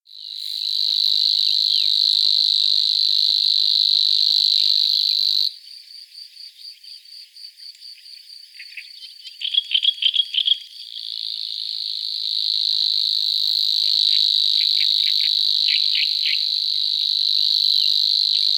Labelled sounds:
Savi's Warbler (Locustella luscinioides)
- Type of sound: song
- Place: Hortobágy, Balmazújvárosi, Hajdu-Bihar, Hungary
- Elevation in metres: 90
- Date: 2013-05-08 16:01